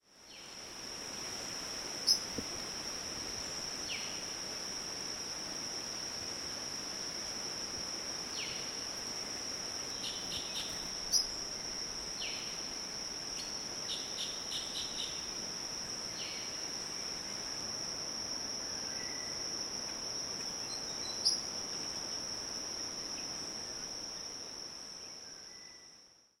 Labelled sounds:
Andaman Bulbul (Brachypodius fuscoflavescens)
- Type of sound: call
- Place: Chidiya Tapu (KM2), South Andaman, Andaman and Nicobar Islands, India
- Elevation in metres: 80
- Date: 2016-10-22 07:00